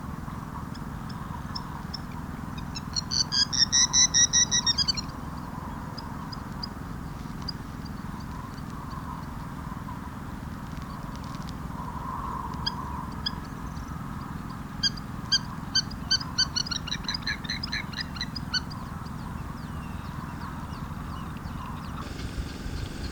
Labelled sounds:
Spur-winged Lapwing (Vanellus spinosus)
- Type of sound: alarm call, song
- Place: Jabi Lake, Abuja, Federal Capital Territory, Nigeria
- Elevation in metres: 440
- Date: 2020-12-10 09:00